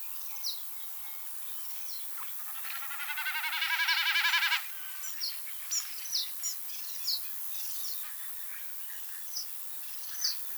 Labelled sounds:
Common Snipe (Gallinago gallinago)